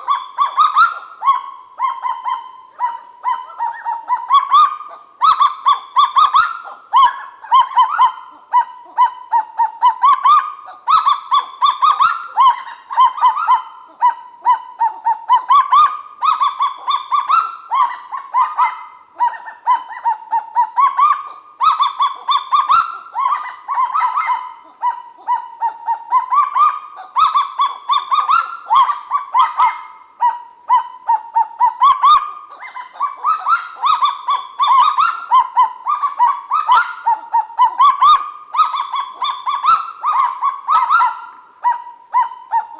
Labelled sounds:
Kagu (Rhynochetos jubatus)
- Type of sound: song